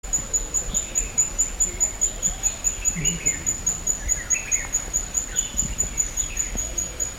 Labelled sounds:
Speckled Piculet (Picumnus innominatus)
- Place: Hong Kong, China
- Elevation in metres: 200
- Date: 2021-03-14 14:30